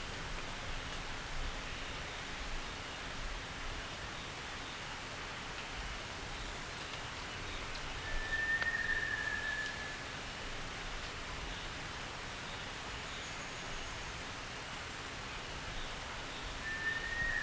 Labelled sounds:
Little Tinamou (Crypturellus soui)
- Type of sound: song